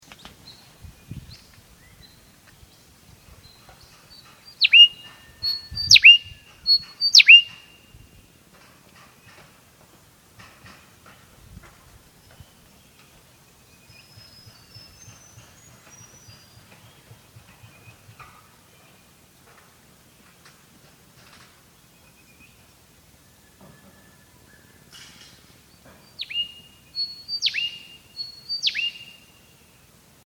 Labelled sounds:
Pilotbird (Pycnoptilus floccosus)
- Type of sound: song
- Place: Bellawongarah, NSW, Australia
- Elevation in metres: 420
- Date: 2011-12-15 09:52
- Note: Tapping in background is nearby construction work. Pilotbird calls at 0:04 and 0:26